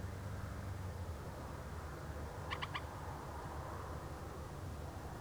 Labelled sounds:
Common Moorhen (Gallinula chloropus)
- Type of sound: call, flight call, nocturnal flight call
- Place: Arrondissement de la Rochelle (near Saint-Xandre), Charente-Maritime, Nouvelle-Aquitaine, France
- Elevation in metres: 20
- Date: 2024-02-01 06:12